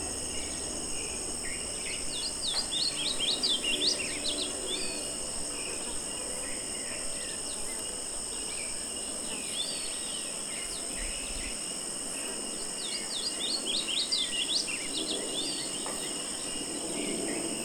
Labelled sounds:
Southern Yellowthroat (Geothlypis velata)
- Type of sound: song